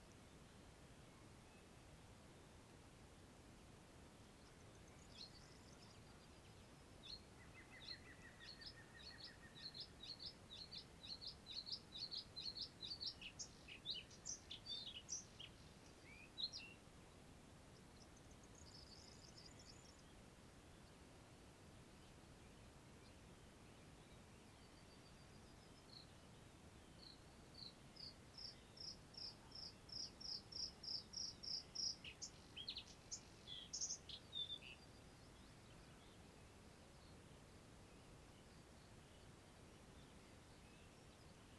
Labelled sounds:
Bluethroat (Luscinia svecica)
- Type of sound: song